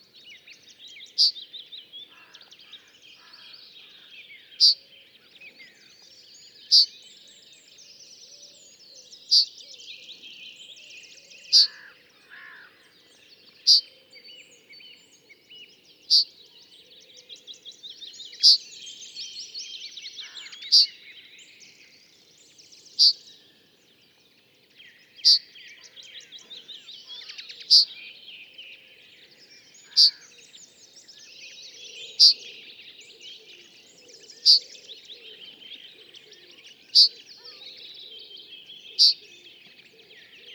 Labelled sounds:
Yellowhammer (Emberiza citrinella)
- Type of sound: call